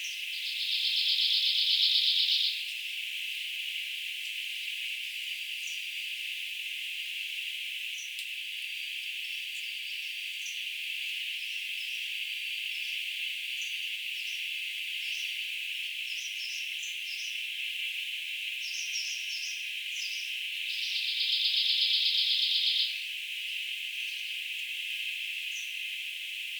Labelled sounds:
Arctic Warbler (Phylloscopus borealis)
- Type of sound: song